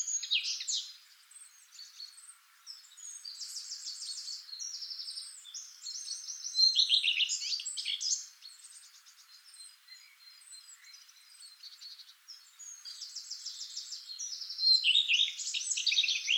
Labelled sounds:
Common Redstart (Phoenicurus phoenicurus)
- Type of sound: song